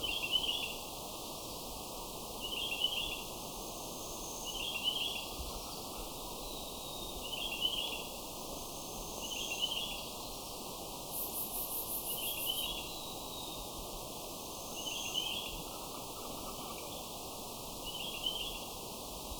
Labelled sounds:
Dapple-throat (Arcanator orostruthus)
- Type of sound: song